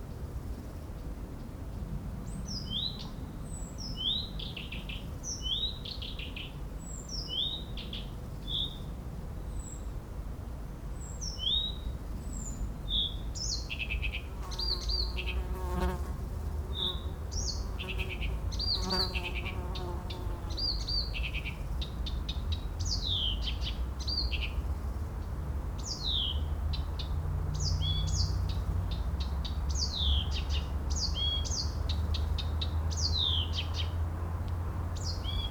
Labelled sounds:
Blyth's Reed Warbler (Acrocephalus dumetorum)
- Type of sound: song